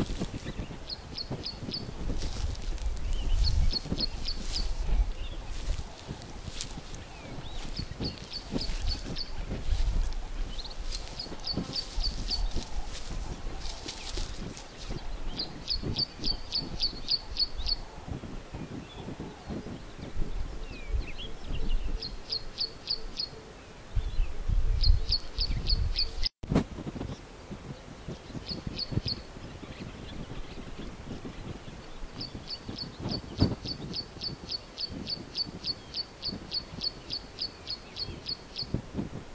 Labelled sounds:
Drakensberg Prinia (Prinia hypoxantha)
- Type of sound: call